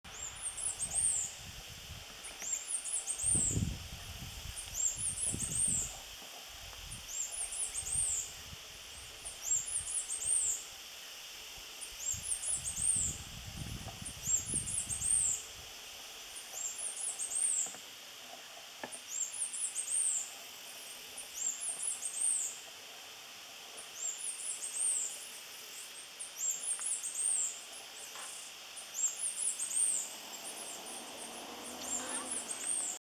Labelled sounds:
Black-headed Brushfinch (Arremon atricapillus)
- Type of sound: call
- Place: Libano, Tolima, Colombia
- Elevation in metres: 1700
- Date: 2014-08-01 09:30